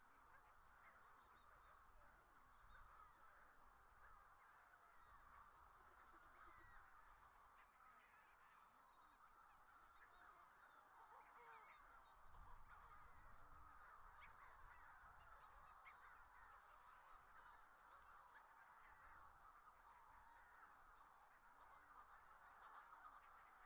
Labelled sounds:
Manx Shearwater (Puffinus puffinus)
- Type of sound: call